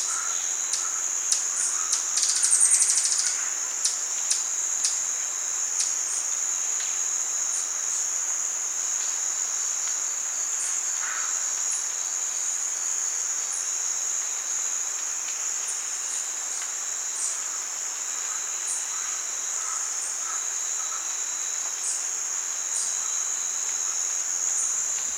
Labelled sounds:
Crimson Topaz (Topaza pella)
- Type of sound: call